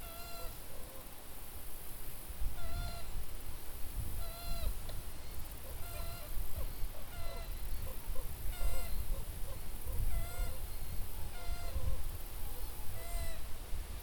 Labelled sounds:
Common Gallinule (Gallinula galeata)